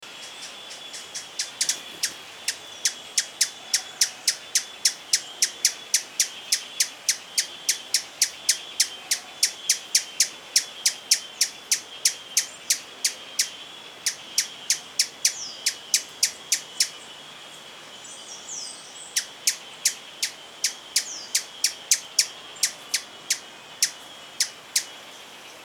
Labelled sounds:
Rufous-tailed Hummingbird (Amazilia tzacatl)
- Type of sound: call
- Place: Zanjón del Burro, Cali, Valle del Cauca, Colombia
- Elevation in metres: 1000
- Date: 2018-12-09 17:30